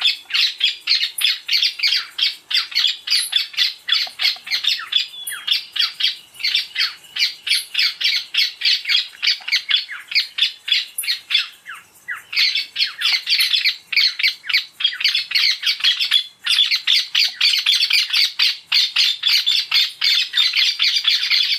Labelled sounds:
Rufous Hornero (Furnarius rufus)
- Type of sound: alarm call